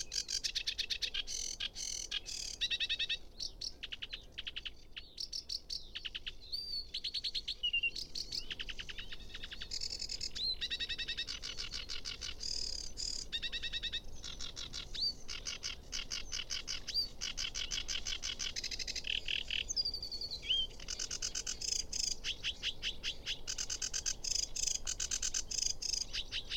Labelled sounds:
Sedge Warbler (Acrocephalus schoenobaenus)
- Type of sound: song